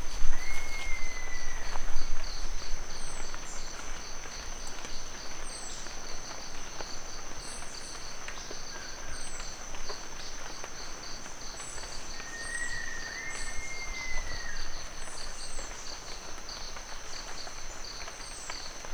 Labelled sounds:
Plumbeous Hawk (Cryptoleucopteryx plumbea)
- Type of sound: call
- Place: San Miguel de los Bancos (near Escalera), Cantón San Miguel de Los Bancos, Pichincha, Ecuador
- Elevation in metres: 750
- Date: 2023-11-19 08:00